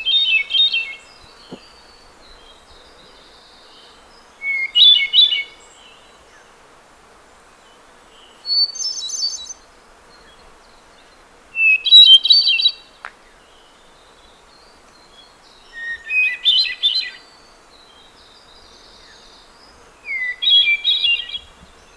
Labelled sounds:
Hermit Thrush (Catharus guttatus)
- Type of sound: song